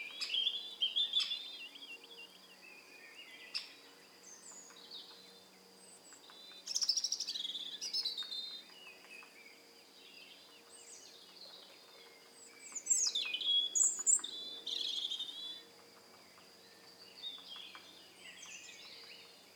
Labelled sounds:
European Robin (Erithacus rubecula)
- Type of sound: song